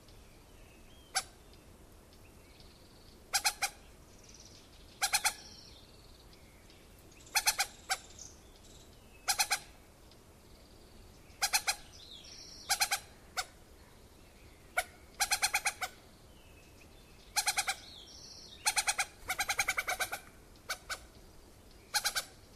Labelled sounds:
Chestnut-throated Huet-huet (Pteroptochos castaneus)
- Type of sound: call